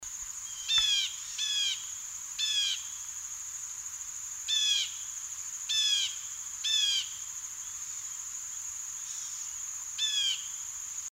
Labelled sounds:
Blue Jay (Cyanocitta cristata)
- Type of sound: call
- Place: Bald Mountain Park, North RA, Oakland County, MI, United States
- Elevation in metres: 280
- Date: 2015-09-08 09:00